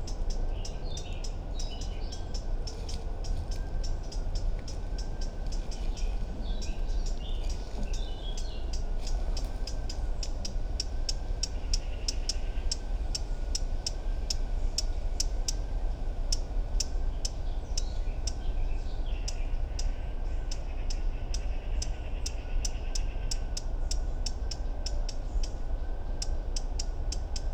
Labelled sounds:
Eurasian Blackcap (Sylvia atricapilla)
- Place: Arrondissement de l'Haÿ-les-Roses (near Thiais), Val-de-Marne, Île-de-France, France
- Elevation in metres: 60
- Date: 2023-07-31 08:00